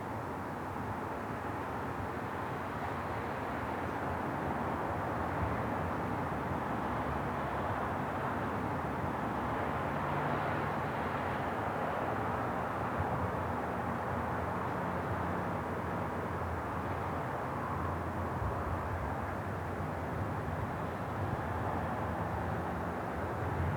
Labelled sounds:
Great Horned Owl (Bubo virginianus)
- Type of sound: song